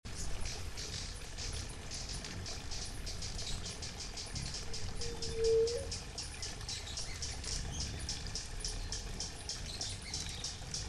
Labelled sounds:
White-tipped Dove (Leptotila verreauxi)
- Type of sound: song
- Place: El Dorado Lodge, Santa Marta, Magdalena, Colombia
- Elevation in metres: 1900
- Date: 2016-04-03 14:00